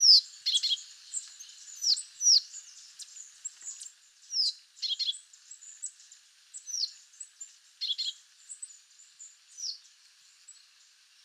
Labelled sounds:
Yellow-throated Euphonia (Euphonia hirundinacea)
- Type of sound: call
- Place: El Arrozal, Hidalgotitlán Municipality, Veracruz, Mexico
- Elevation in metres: 10
- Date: 2021-01-21 11:30